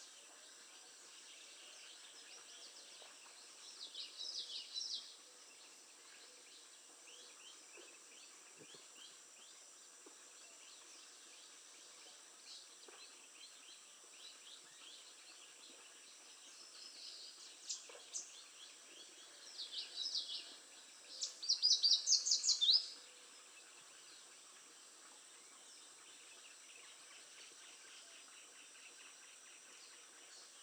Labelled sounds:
American Yellow Warbler (Setophaga aestiva)
- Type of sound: song